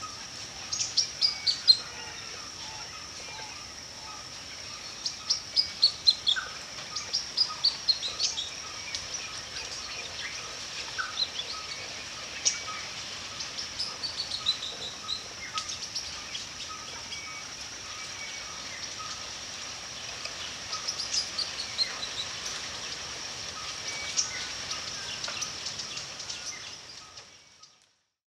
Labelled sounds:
Ashy Flycatcher (Muscicapa caerulescens)
- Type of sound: song